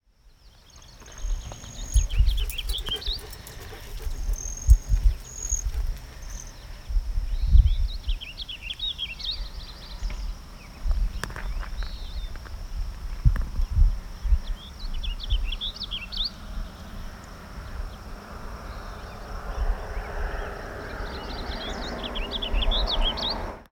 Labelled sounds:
Warbling Vireo (Vireo gilvus)
- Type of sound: song
- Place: Left Hand Canyon Rd, Boulder Cty, Colorado, United States
- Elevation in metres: 1700
- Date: 2020-05-19 7:00